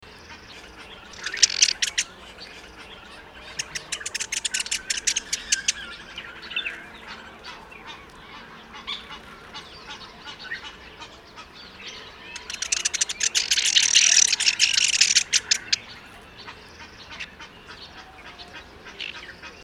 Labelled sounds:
Buff-bellied Warbler (Phyllolais pulchella)
- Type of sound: call
- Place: Lake Awassa, Ethiopia
- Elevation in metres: 1700
- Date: 2015-01-09 14:00
- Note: calls from a pair of birds moving hidden through a row of planted junipers along the edge of the lake